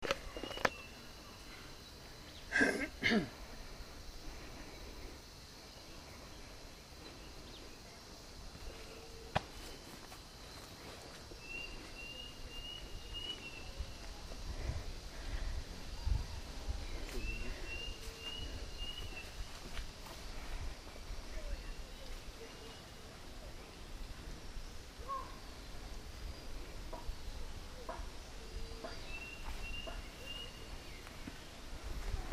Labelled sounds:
Striped Cuckoo (Tapera naevia)
- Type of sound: song
- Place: Cerro Guanacaure, Dept. of Choluteca, Honduras
- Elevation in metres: 600
- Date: 2015-07-11 09:00